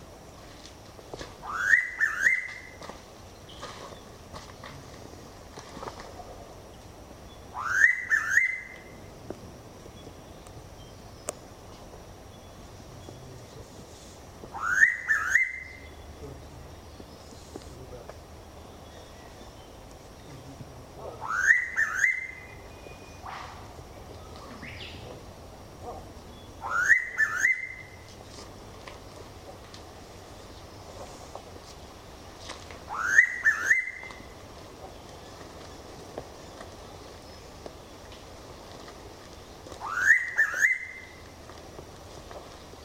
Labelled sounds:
Noisy Pitta (Pitta versicolor)
- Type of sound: call
- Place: Cassowary House, Kuranda, Queensland, Australia
- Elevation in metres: 360
- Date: 2016-09-19 08:00